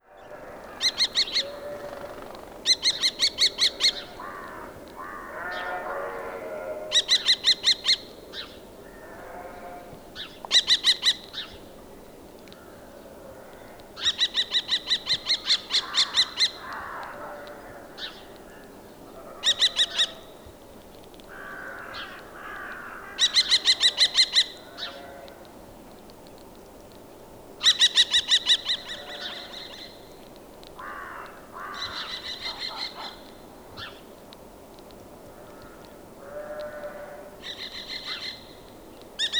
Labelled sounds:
Common Kestrel (Falco tinnunculus)
- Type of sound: call, flight call
- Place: Valencia de Don Juan (near San Román de los Oteros), León, Castilla y León, Spain
- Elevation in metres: 800
- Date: 2024-01-07 8:30
- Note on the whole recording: A second bird appeared calling